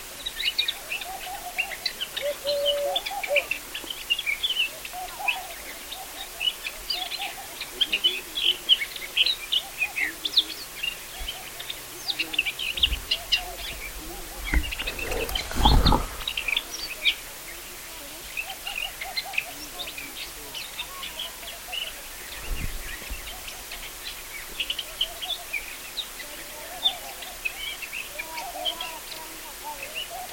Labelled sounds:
Lesser Whitethroat (Curruca curruca)
- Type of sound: call, song
- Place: Siyana, Jalore, Rajasthan, India
- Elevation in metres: 180
- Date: 2016-01-16 09:00